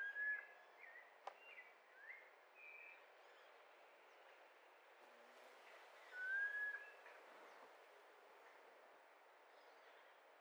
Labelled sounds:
Lesser Ground Cuckoo (Morococcyx erythropygus)
- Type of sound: call